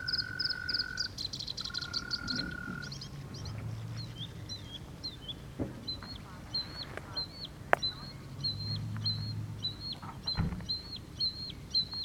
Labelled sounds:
Bluethroat (Luscinia svecica)
- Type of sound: song